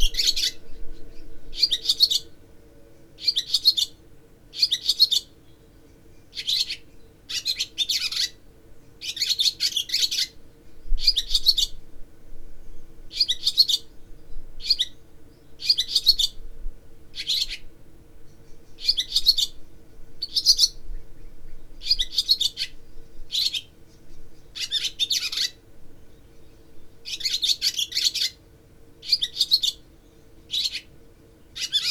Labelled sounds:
Barn Swallow (Hirundo rustica)
- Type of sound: call